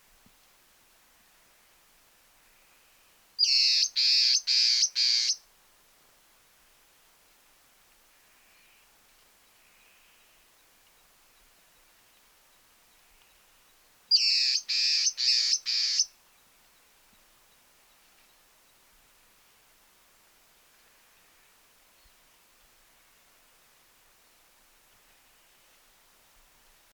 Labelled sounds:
Rufous-tailed Antbird (Drymophila genei)
- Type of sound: song